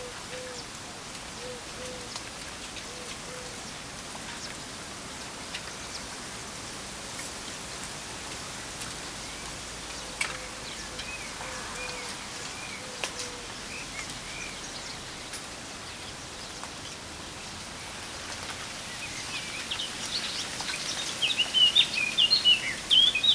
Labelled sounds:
Eurasian Blackcap (Sylvia atricapilla)
- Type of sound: song